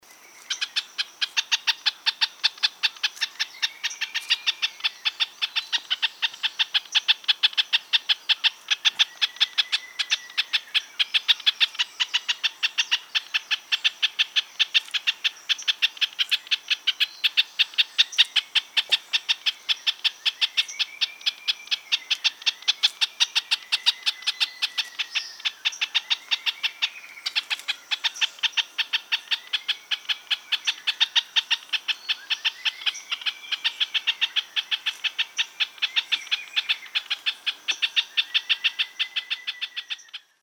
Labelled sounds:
Bahia Spinetail (Synallaxis cinerea)
- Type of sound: call
- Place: Boa Nova, BA - wet forest, Brazil
- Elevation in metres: 825
- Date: 2002-07-24 11:19
- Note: Humid forest. This is Call D in our DVD-ROM 'Birds of Brazil'